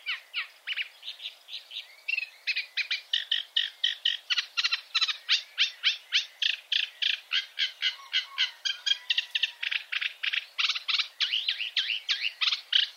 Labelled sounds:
Eurasian Reed Warbler (Acrocephalus scirpaceus)
- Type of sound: song